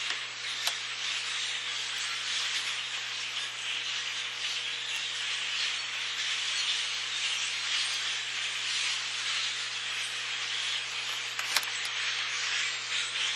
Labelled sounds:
Common Grackle (Quiscalus quiscula)